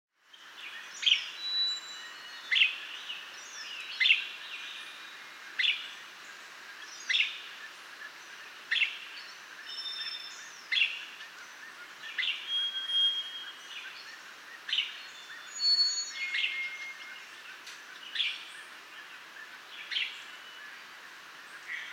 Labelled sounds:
Flame-colored Tanager (Piranga bidentata)
- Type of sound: call
- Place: Finca Lerida, Panama
- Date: 2015-03-03 17:00